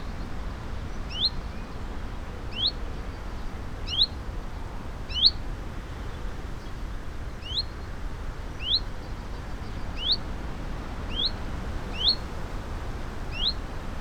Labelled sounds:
Common Chiffchaff (Phylloscopus collybita)